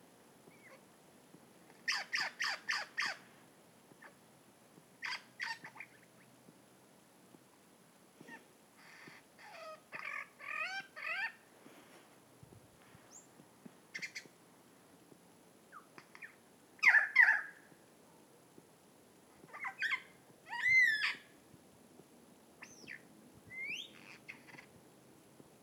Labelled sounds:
Superb Lyrebird (Menura novaehollandiae)
- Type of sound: song